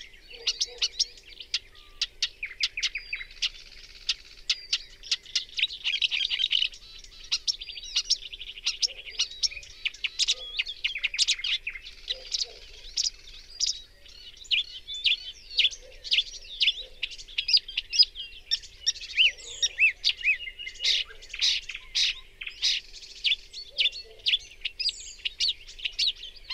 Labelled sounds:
Marsh Warbler (Acrocephalus palustris)
- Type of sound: song